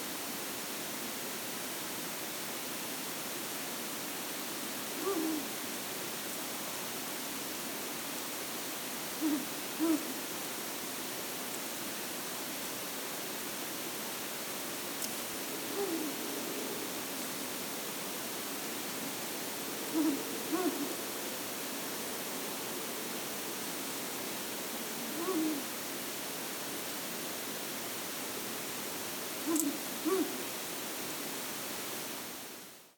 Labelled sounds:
Ural Owl (Strix uralensis)
- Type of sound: male song(compound hooting)